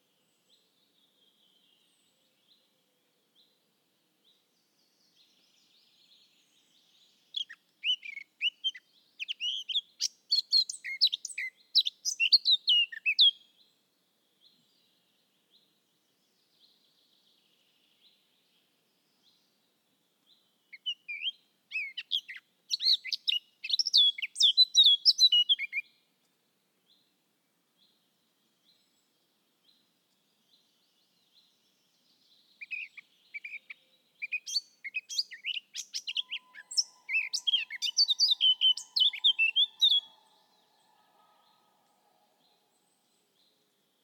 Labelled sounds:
Eurasian Blackcap (Sylvia atricapilla)